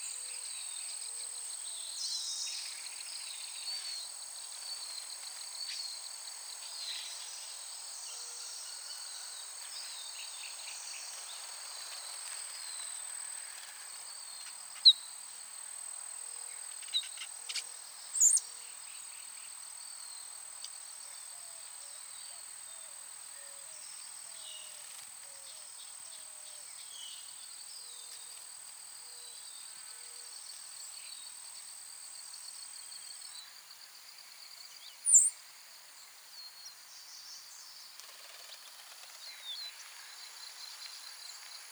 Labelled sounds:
Abert's Towhee (Melozone aberti)
- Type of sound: call, duet
- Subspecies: aberti
- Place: San Pedro River National Conservation Area (San Pedro House), Cochise County, Arizona, United States
- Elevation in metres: 1200
- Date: 2011-08-20 09:43
- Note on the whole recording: [previously used subspecies 'vorhiesi' used by Phillips et al. not used by IOC]